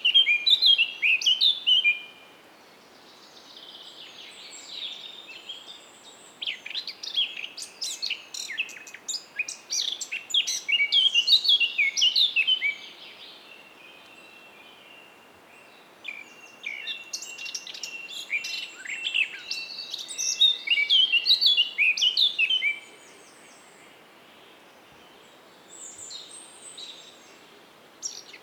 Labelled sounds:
Eurasian Blackcap (Sylvia atricapilla)
- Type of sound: song